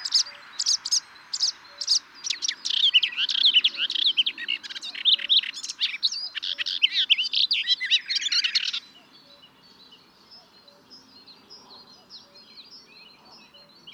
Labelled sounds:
Melodious Warbler (Hippolais polyglotta)
- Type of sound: song